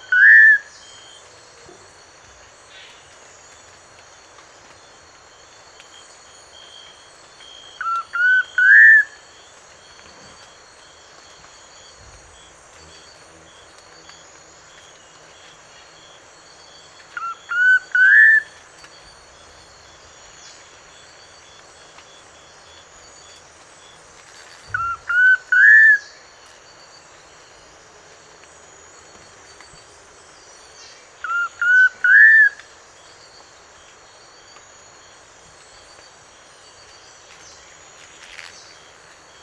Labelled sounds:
Choco Poorwill (Nyctiphrynus rosenbergi)
- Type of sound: song